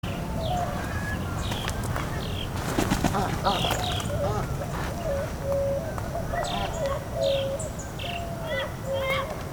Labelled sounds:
American White Ibis (Eudocimus albus)
- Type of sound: flight call
- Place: Provincia de Guanacaste, Costa Rica
- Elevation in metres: 20
- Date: 2017-01-22 06:30